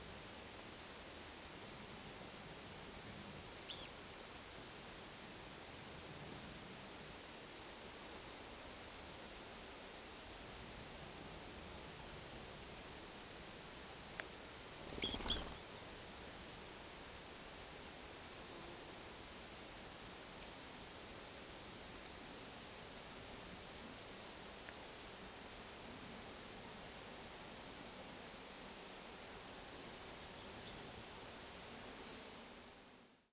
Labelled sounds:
Tree Pipit (Anthus trivialis)
- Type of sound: flight call